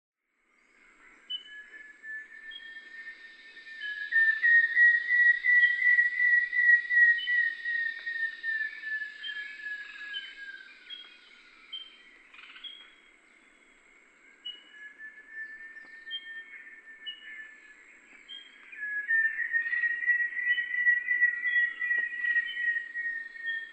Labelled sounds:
Chocolate-backed Kingfisher (Halcyon badia)
- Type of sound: song
- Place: Ankasa NR, Ghana
- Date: 2022-03-26 09:00